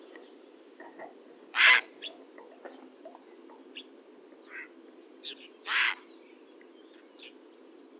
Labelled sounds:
Grey Heron (Ardea cinerea)
- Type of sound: flight call
- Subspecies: jouyi
- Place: Mai Po Nature Reserve, New Territories, Hong Kong, China
- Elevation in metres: 5
- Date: 2020-10-09 06:30
- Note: Bird in relaxed flight returning from foraging. 8dB NR, 24dB HP 300Hz